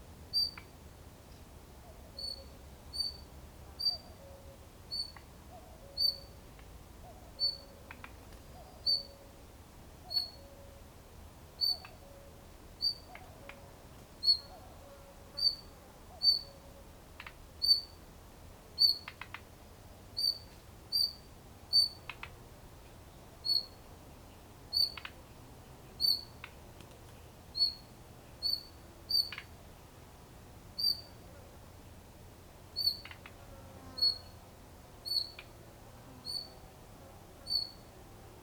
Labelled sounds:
Thrush Nightingale (Luscinia luscinia)
- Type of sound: alarm call